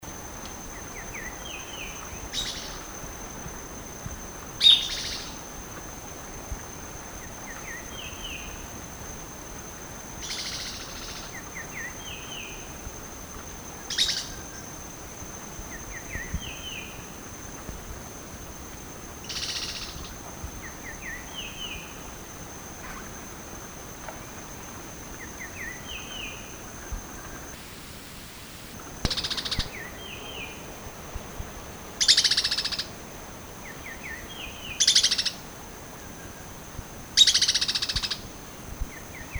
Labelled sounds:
Zeledon's Antbird (Percnostola zeledoni)
- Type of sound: call
- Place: 2.7km E Alto Tambo, Esmeraldas, Ecuador
- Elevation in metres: 890
- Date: 1997-07-28 09:00
- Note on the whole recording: Calls by a pair about 1-2m up (female seen) near army ant swarm